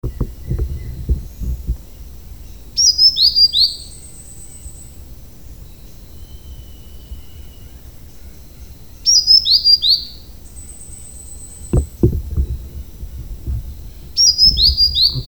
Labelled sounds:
Grey-headed Canary-flycatcher (Culicicapa ceylonensis)
- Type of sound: song
- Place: Sabah (near Keningau), Bahagian Pedalaman, Sabah, Malaysia
- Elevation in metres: 1100
- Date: 2017-05-07 11:00
- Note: Gear Used: Zoom H5 Recorder Zoom ShotGun Microphone SSH-6